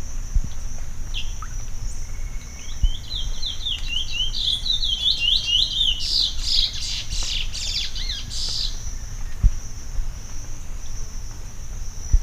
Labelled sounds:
Chestnut-bellied Seed Finch (Sporophila angolensis)